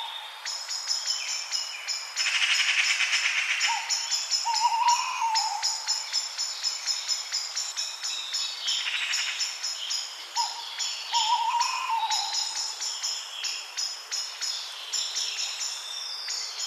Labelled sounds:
Tawny Owl (Strix aluco)